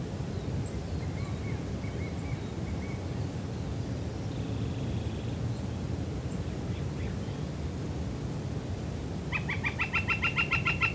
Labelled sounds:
Northern Flicker (Colaptes auratus)
- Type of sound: call